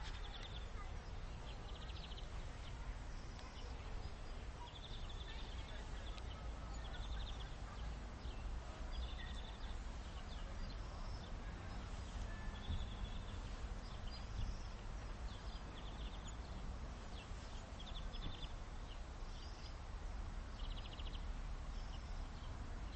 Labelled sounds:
European Greenfinch (Chloris chloris)
- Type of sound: song
- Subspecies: chloris
- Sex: male
- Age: adult
- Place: Gmina Kęty (near Kęty), Powiat oświęcimski, Małopolskie, Poland
- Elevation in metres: 280
- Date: 2021-03-26 13:13